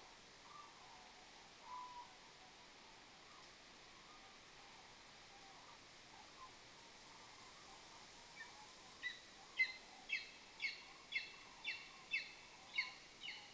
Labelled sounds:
Greater Spotted Eagle (Clanga clanga)